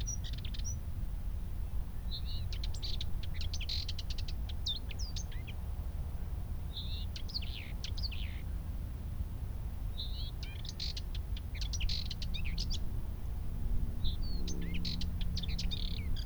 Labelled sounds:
Subalpine Warbler (Sylvia cantillans)